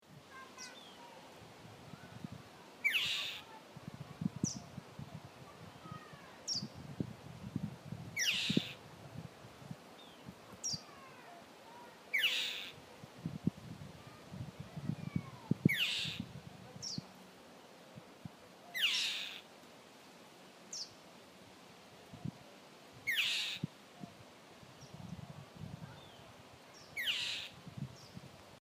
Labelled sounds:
Northern Mockingbird (Mimus polyglottos)
- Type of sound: alarm call
- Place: Yuma, Yuma County, Arizona, United States
- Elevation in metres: 40
- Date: 2016-05-08 17:00
- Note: Alarm call in response to a nearby Cooper's Hawk which was sitting on a branch with cached prey (appeared to be a small mammal). Multiple birds were calling anywhere from 5 to 80ft from the bird and at times taking turns dive bombing it. At this point the alarming birds were across a small section of marsh from the bird about 70-80ft from it but were still alarming unceasingly